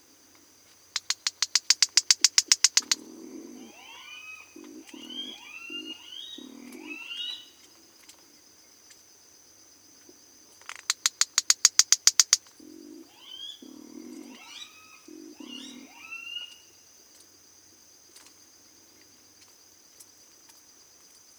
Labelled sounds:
Wren-like Rushbird (Phleocryptes melanops)
- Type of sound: song